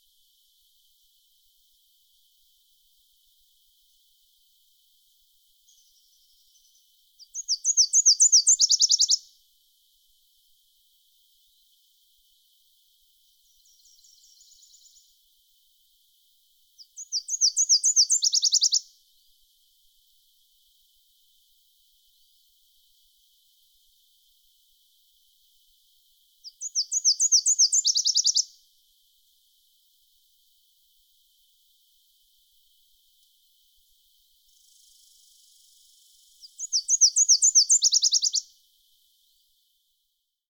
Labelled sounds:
Nashville Warbler (Leiothlypis ruficapilla)
- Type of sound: song